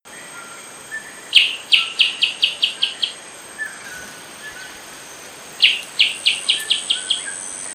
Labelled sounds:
Chestnut-rumped Woodcreeper (Xiphorhynchus pardalotus)
- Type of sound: song
- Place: Presidente Figueiredo, Amazonas, Brazil
- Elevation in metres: 70
- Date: 2019-07-31 18:01